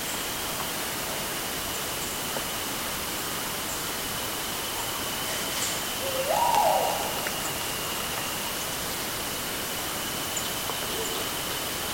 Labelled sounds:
African Wood Owl (Strix woodfordii)
- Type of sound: call